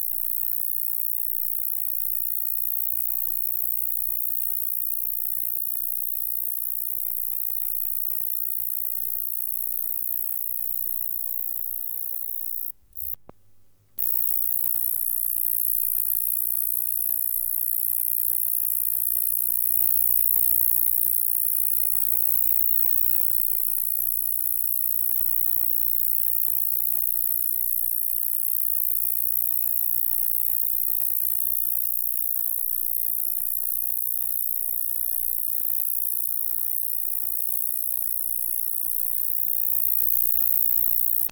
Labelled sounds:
Ambitious Meadow Bush-cricket (Roeseliana ambitiosa)
- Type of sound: calling song